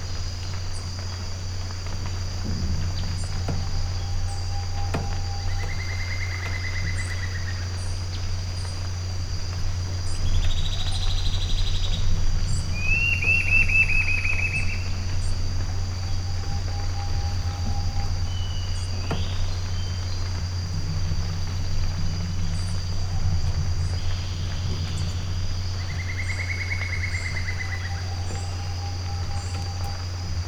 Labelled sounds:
Curve-billed Scythebill (Campylorhamphus procurvoides)
- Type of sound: song